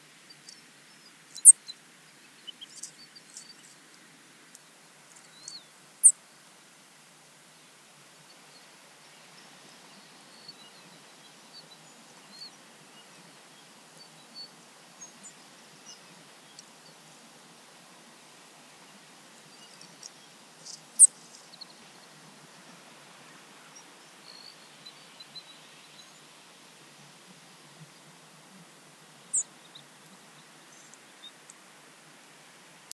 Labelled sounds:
Savannah Sparrow (Passerculus sandwichensis)
- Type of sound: flight call